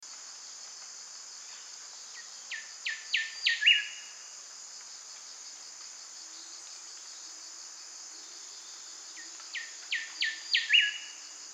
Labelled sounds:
Drab Whistler (Pachycephala griseonota)
- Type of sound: song
- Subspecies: cinerascens
- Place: north of Weda Resort, Central Halmahera, North Maluku (approx location), Indonesia
- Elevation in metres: 120
- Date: 2017-08-16 06:43
- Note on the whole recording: Presumably same bird as XC413621, XC413622, XC413624